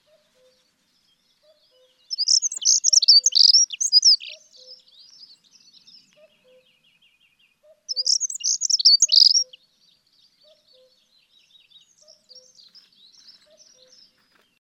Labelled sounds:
Dunnock (Prunella modularis)
- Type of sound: song